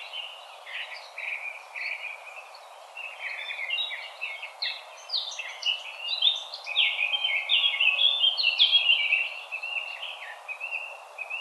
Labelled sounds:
Eurasian Blackcap (Sylvia atricapilla)
- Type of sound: song